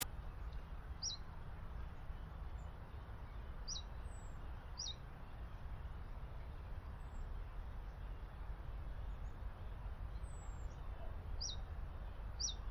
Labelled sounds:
Common Chiffchaff (Phylloscopus collybita)
- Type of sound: call
- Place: Trent (near Località Produttiva I), Provincia di Trento, Trentino-Alto Adige, Italy
- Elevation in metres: 200
- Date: 2016-10-22 12:25
- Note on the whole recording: Swee-oo call